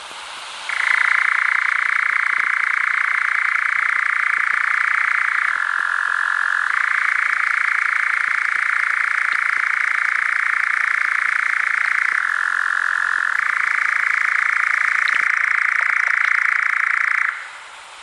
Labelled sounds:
European Nightjar (Caprimulgus europaeus)
- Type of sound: song
- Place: Plourivo, Côtes-d'Armor, Bretagne, France
- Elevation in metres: 90
- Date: 2020-07-10 00:30